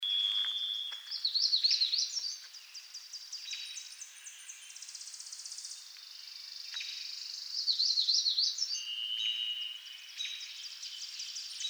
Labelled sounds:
Magnolia Warbler (Setophaga magnolia)
- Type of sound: song
- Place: Beaver Lake Recreation Site, Liard Highway Km 10, British Columbia, Canada
- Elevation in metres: 550
- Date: 2014-06-15 03:49
- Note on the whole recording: interval shortened at 0:39; ID presumed; Individual No 2